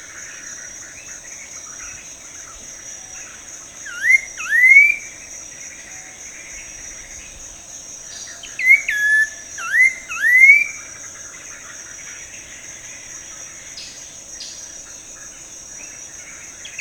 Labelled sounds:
Tanzanian Illadopsis (Illadopsis distans)
- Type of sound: song